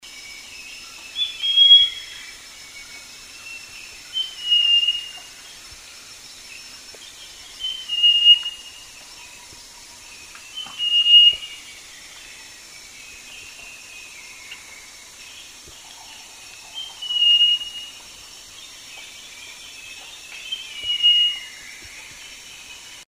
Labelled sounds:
Rufous-winged Philentoma (Philentoma pyrhoptera)
- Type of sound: song
- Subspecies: pyrhoptera
- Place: Borneo Rainforest Lodge, Danum Valley, Sabah, Borneo, Malaysia
- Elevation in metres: 150
- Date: 2008-06-21